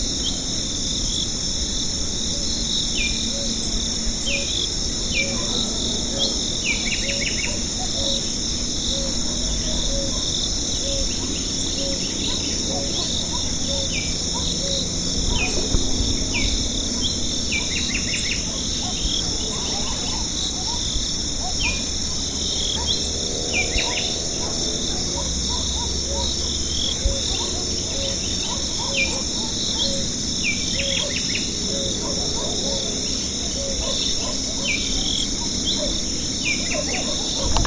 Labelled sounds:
Black-striped Sparrow (Arremonops conirostris)
- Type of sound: song